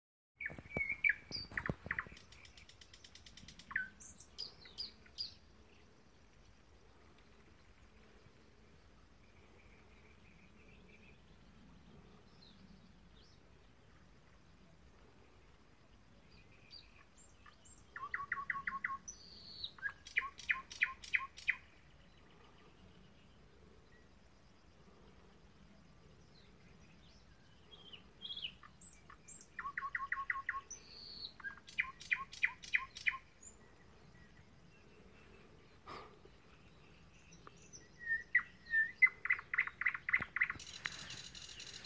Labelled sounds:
Thrush Nightingale (Luscinia luscinia)
- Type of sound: song
- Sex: male
- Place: Uckermark (near Schwedt/Oder), gryfiński, Brandenburg, Germany
- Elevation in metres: 0
- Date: 2019-05-31 20:05